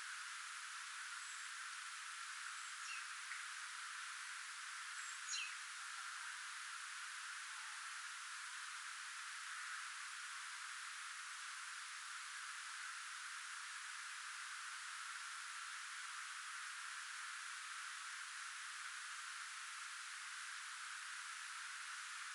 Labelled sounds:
Great Tit (Parus major)
- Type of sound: call